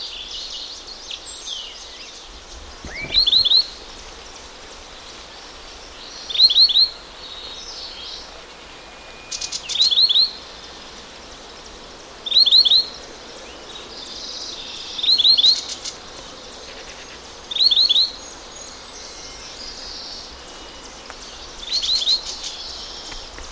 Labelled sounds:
Long-tailed Minivet (Pericrocotus ethologus)